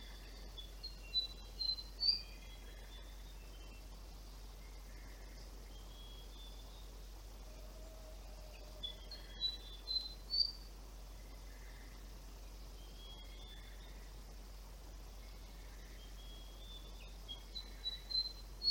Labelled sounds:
White-throated Fantail (Rhipidura albicollis)